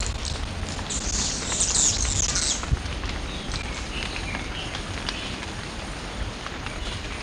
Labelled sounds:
Island Swiftlet (Aerodramus inquietus)
- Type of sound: call
- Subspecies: ponapensis
- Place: Japanese Tunnel, near Wone, Pohnpei, Micronesia
- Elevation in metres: 20
- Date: 2010-05-15 10:00
- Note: recorded outside of tunnel, natural